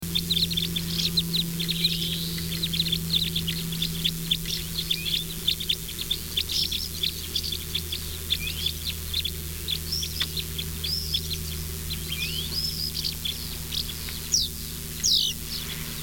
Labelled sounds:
Red Crossbill (Loxia curvirostra)
- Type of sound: call
- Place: Takenetorp, Högboda, Värmland, Sweden
- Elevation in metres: 20
- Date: 1991-07-31 07:30